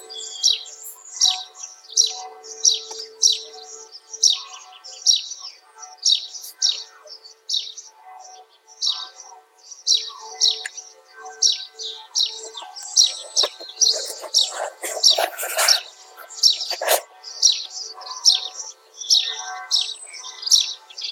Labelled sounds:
House Sparrow (Passer domesticus)
- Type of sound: call